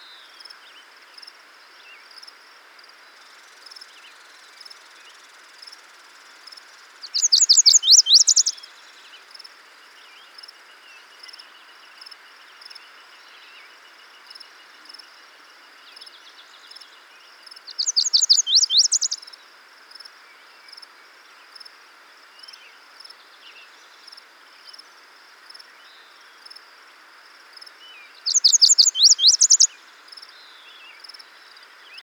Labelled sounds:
Lazuli Bunting (Passerina amoena)
- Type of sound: song